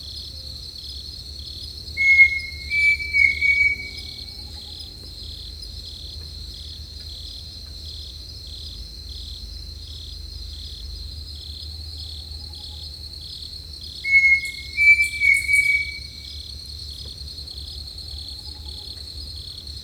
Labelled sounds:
Pavonine Cuckoo (Dromococcyx pavoninus)
- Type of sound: song